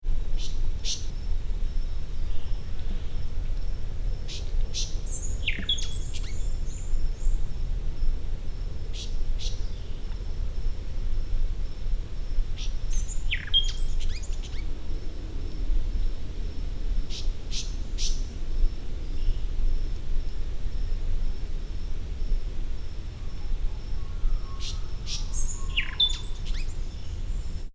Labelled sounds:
Brown Thornbill (Acanthiza pusilla)
- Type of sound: call, song
- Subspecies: pusilla
- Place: Royal National Park, New South Wales, Australia
- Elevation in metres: 30
- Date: 2016-02-22 09:30